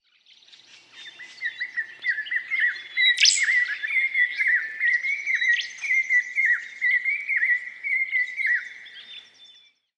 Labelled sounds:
Striped Honeyeater (Plectorhyncha lanceolata)
- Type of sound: song
- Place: Euabalong, New South Wales, Australia
- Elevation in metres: 170
- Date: 2013-10-10 08:00